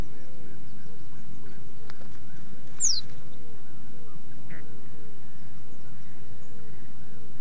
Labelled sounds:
Common Reed Bunting (Emberiza schoeniclus)
- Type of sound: flight call
- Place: Carne, Wexford, County Wexford, Ireland
- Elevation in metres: 0
- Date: 2022-08-06 07:00